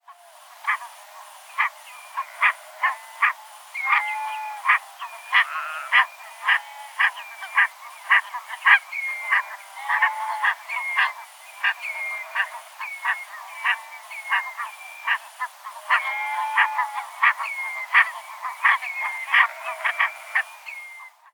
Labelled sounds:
Barnacle Goose (Branta leucopsis)
- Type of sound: call
- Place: Helmsand, Elpersbüttel, Dithmarschen, Germany
- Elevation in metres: 1
- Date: 2011-05-06
- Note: at the shore of the wadden sea. Only one of a whole flock of resting geese called